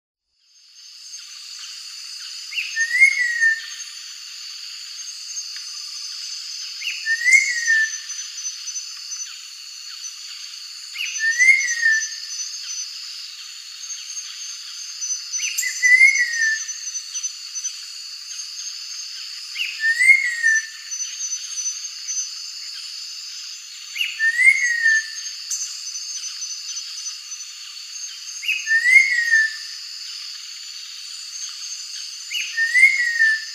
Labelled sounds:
Slate-colored Grosbeak (Saltator grossus)
- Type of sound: song
- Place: Route de Kaw - Roura, French Guiana
- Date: 2010-05-05 07:38